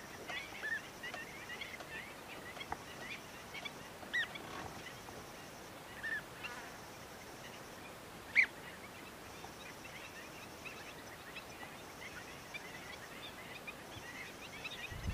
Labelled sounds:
European Bee-eater (Merops apiaster)